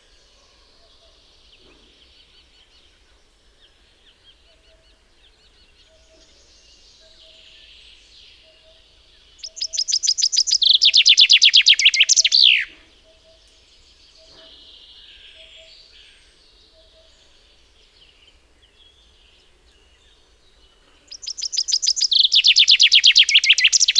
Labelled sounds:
Common Chaffinch (Fringilla coelebs)
- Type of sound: song